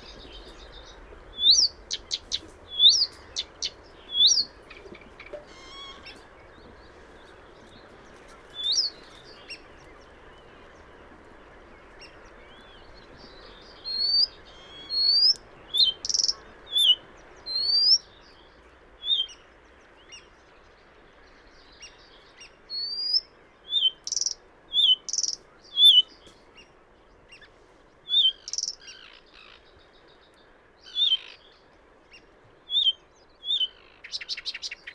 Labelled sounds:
Blyth's Reed Warbler (Acrocephalus dumetorum)
- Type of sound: song